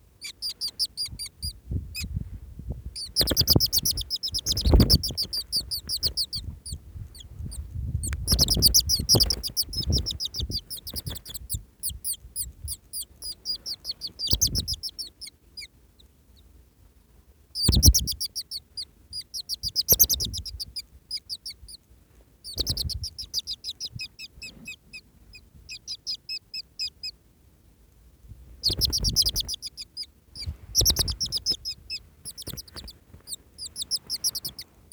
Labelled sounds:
Tropical Kingbird (Tyrannus melancholicus)
- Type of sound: alarm call